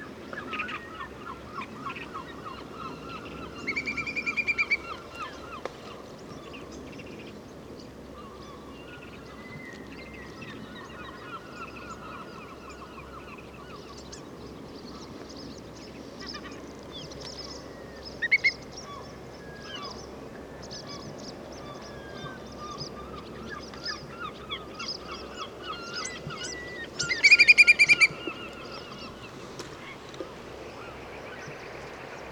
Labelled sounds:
Eurasian Whimbrel (Numenius phaeopus)
- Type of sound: flight call